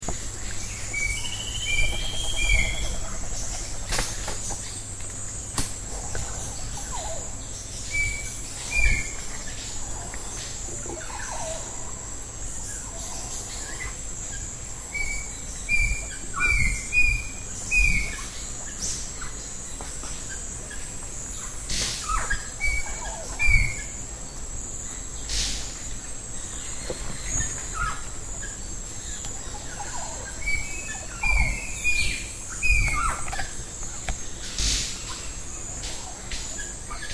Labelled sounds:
Chestnut-backed Antbird (Poliocrania exsul)
- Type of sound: song
- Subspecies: exsul
- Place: Tierra Oscura, Bocas del Toro, Bocas del Toro, Panama
- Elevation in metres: 10
- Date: 2015-10-31 08:00